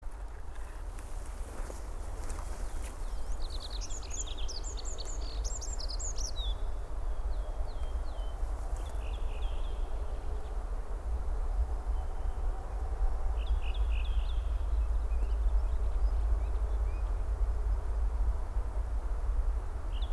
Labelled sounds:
Olive-backed Pipit (Anthus hodgsoni)
- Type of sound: song
- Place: Noyabrsk, Gorod Noyabr'sk, Yamalo-Nenetskiy, Russian Federation
- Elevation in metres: 100
- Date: 2018-05-28 08:00